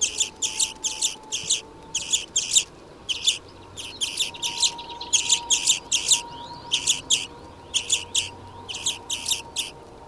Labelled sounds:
European Greenfinch (Chloris chloris)
- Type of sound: begging call